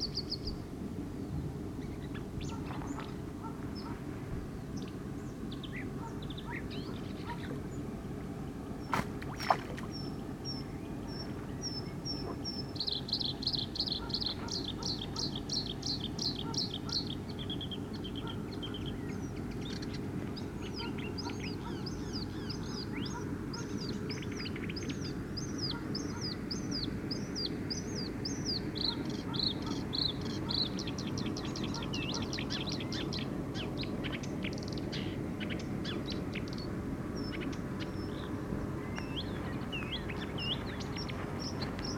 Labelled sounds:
Bluethroat (Luscinia svecica)
- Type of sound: song